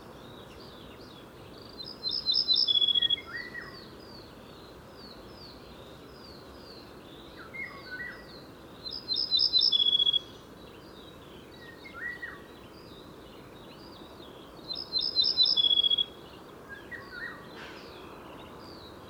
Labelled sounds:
Ortolan Bunting (Emberiza hortulana)
- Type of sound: song